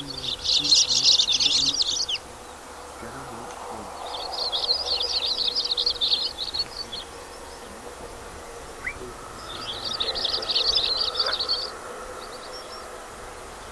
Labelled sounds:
Przevalski's Finch (Urocynchramus pylzowi)
- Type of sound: song